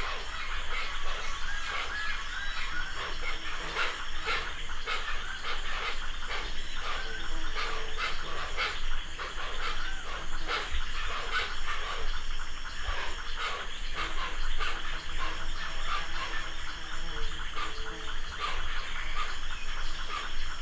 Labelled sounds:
Hoatzin (Opisthocomus hoazin)